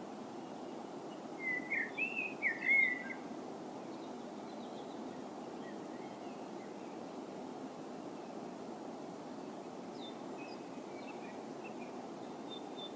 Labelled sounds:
Common Blackbird (Turdus merula)
- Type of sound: song